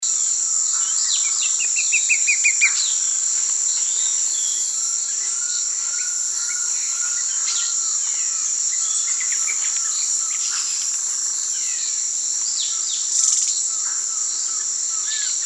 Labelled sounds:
White-flanked Antwren (Myrmotherula axillaris)
- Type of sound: call, song
- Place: Parque Nacional da Amazônia, Brazil
- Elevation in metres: 90
- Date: 2000-09-05 09:17
- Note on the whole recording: terra firme forest - natural song by male - calls possibly by unseen female